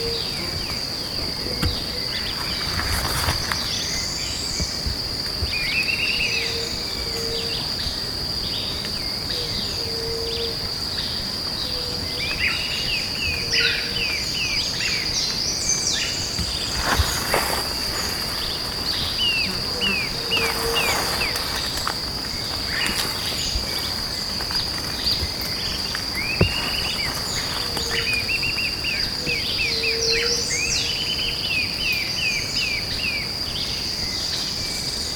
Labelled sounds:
Sibilant Sirystes (Sirystes sibilator)
- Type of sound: song